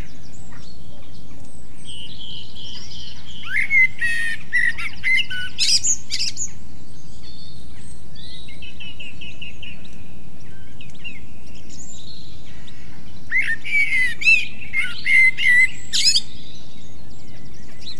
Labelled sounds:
Common Blackbird (Turdus merula)
- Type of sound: song